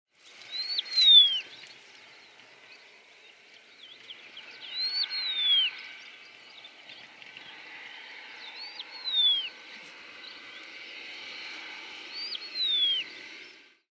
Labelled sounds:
Cape Long-billed Lark (Certhilauda curvirostris)
- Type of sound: song
- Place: Elandsbaai area, Western Cape, South Africa
- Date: 2017-09-24 11:00